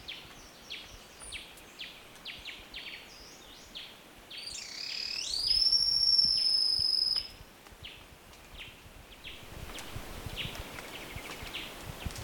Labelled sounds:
Rufous-headed Pygmy Tyrant (Pseudotriccus ruficeps)
- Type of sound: song
- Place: Antenna Road, Oxapampa, Pasco dept., Peru
- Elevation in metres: 2400
- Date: 2012-06-22 06:30